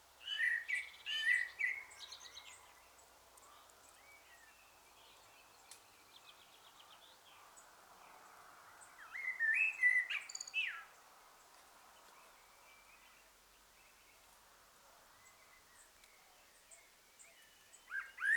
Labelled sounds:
Common Blackbird (Turdus merula)
- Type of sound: song